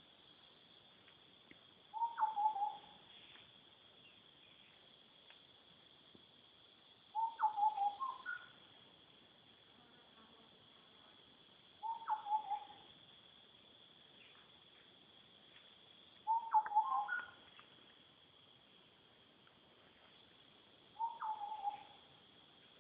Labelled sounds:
Indian Scimitar Babbler (Pomatorhinus horsfieldii)
- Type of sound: call